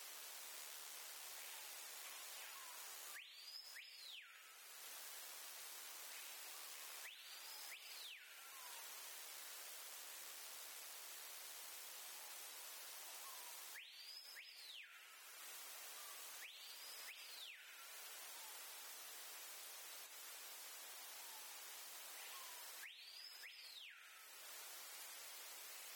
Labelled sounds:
Screaming Piha (Lipaugus vociferans)
- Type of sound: song
- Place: Tabajara, Rondônia, Brazil
- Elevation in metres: 100
- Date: 2022-03-21 09:48
- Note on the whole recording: Many individuals in the terra firme rain forest